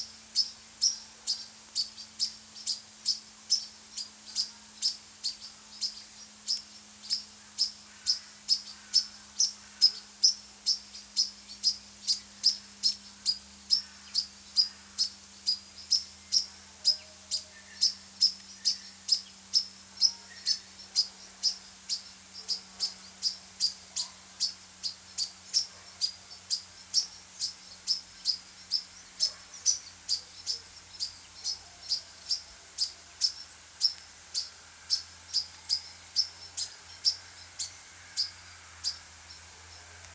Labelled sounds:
European Pied Flycatcher (Ficedula hypoleuca)